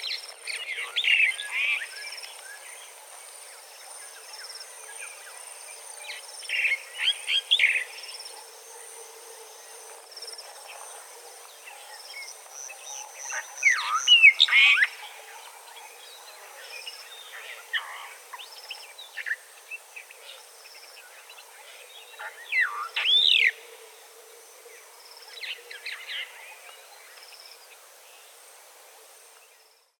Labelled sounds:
Rüppell's Starling (Lamprotornis purpuroptera)
- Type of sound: call